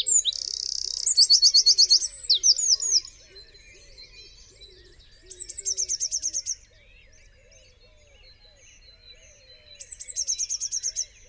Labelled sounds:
Eurasian Wren (Troglodytes troglodytes)
- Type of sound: song